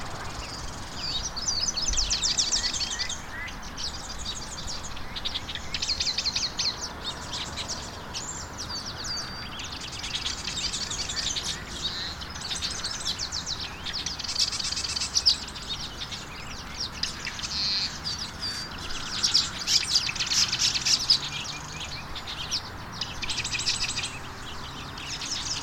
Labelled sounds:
Violet-green Swallow (Tachycineta thalassina)
- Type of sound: call